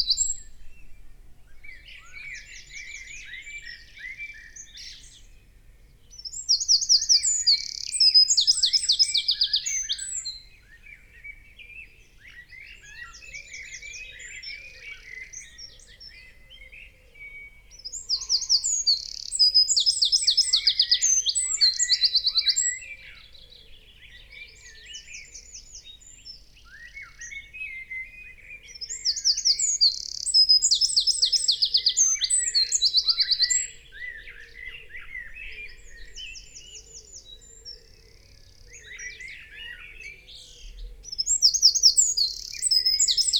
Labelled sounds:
Eurasian Wren (Troglodytes troglodytes)
- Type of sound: song